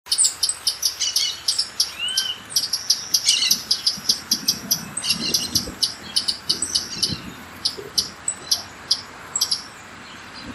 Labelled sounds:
Common Tody-Flycatcher (Todirostrum cinereum)
- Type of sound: song
- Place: Setor Samambaia, mata seca, perto da UFG-Agronomia, Goiânia-Goiás, Brazil
- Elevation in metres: 750
- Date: 2017-11-29 15:47